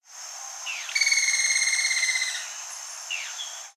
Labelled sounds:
Sepia-capped Flycatcher (Leptopogon amaurocephalus)
- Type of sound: song
- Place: Pantiacolla Lodge, Madre de Dios, Peru
- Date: 2009-07-29 08:30
- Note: ID certainty 100%. (Archiv. tape 546 side A track 93 seq. A)